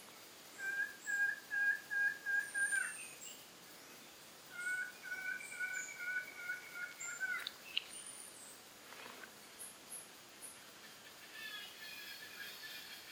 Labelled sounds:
Plain-winged Antshrike (Thamnophilus schistaceus)
- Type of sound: duet, song
- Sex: female, male
- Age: adult
- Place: Sinop, Cascalheiras - Mato Grosso, Brazil
- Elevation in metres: 340
- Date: 2022-09-18 10:22
- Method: in the hand